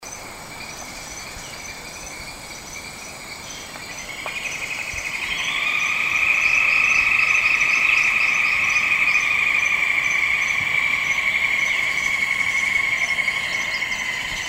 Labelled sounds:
Black-banded Crake (Laterallus fasciatus)
- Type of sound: song
- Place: Musacarucha, Loreto, Peru
- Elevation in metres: 150
- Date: 2013-06-06 17:00